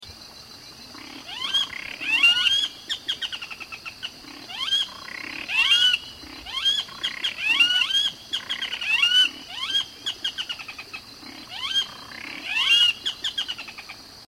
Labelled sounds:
Blackish Rail (Pardirallus nigricans)
- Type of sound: duet, song
- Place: Boa Nova, Wet Forest, state of Bahia, Brazil
- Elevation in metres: 760
- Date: 2005-10-03 17:40